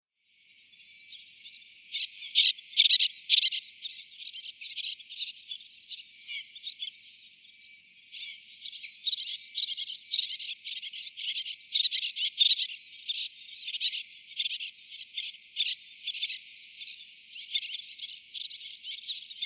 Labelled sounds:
Little Tern (Sternula albifrons)
- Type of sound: call
- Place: Voorhaven Zeebrugge, West-Vlaanderen, Belgium
- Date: 2007-05-25 09:20